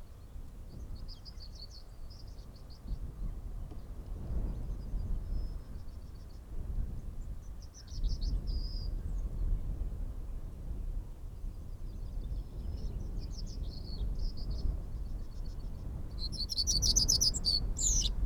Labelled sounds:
Yellowhammer (Emberiza citrinella)
- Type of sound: song